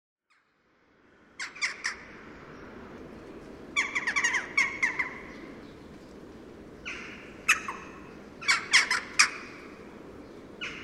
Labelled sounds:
Western Jackdaw (Coloeus monedula)
- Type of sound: call
- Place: Collinistrasse, Mannheim, Germany
- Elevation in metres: 110
- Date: 2012-12-23 06:55
- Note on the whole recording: Same birds as XC 116230. Take out of a longer recording of dawn chorus of Jackdaws and Crows at a roost. First sounds of Jackdaws in the morning in roosting tree in urban backyard. Recording equipment: Telinga Pro 7 Stereo Dat Mic, Sound devices 702